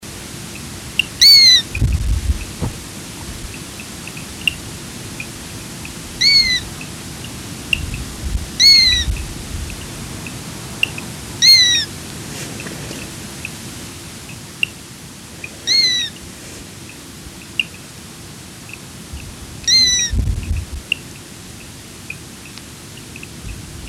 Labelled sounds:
Many-striped Canastero (Asthenes flammulata)
- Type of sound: call
- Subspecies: flammulata
- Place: Zamora-Chinchipe: Reserva Tapichalaca páramo, Ecuador
- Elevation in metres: 3450
- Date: 2003-02-01 13:20